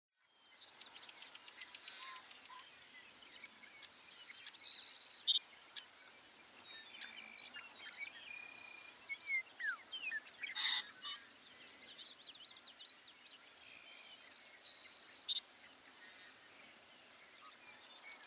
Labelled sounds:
Savannah Sparrow (Passerculus sandwichensis)
- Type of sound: song
- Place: Medicine Lake National Wildlife Refuge, Sheridan County, Montana, United States
- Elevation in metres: 600
- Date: 2015-05-28 10:14
- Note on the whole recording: singing on top of a stem in the grasslands